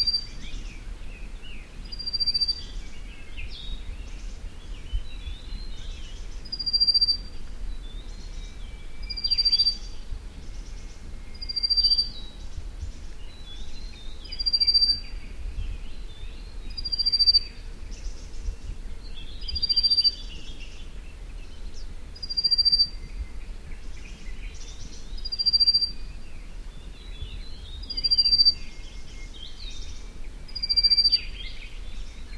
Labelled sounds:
Rufous-faced Warbler (Abroscopus albogularis)
- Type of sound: song